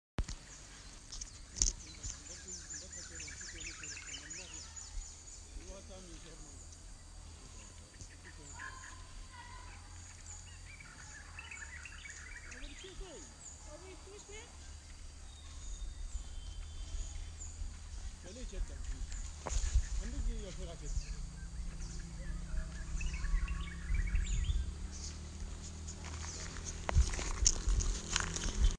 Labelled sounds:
Little Greenbul (Eurillas virens)
- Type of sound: song
- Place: Dankawalie, Sierra Leone
- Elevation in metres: 460
- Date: 2019-03-30 10:30
- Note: The bird sings three times